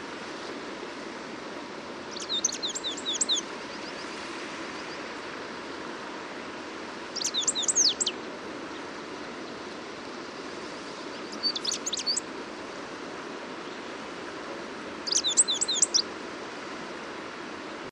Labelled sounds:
Red-collared Myzomela (Myzomela rosenbergii)
- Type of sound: song